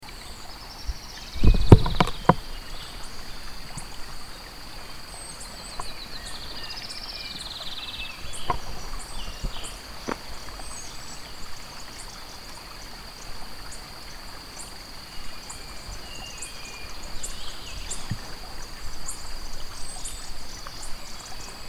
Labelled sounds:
Pale-legged Warbler (Myiothlypis signata)
- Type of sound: call, song
- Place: Alto del Monolito, PN Calilegua, Jujuy, Argentina
- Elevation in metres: 1900
- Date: 2013-01-25 11:00